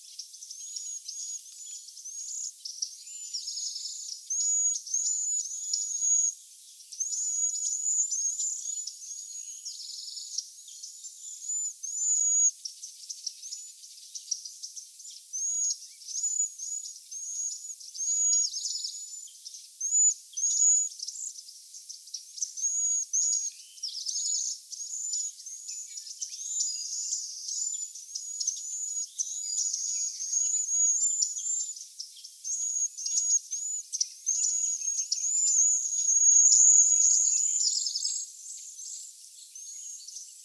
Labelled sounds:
Cedar Waxwing (Bombycilla cedrorum)
- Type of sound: call
- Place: Botanical Garden UNAM, Mexico
- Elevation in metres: 2300
- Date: 2021-02-09 07:00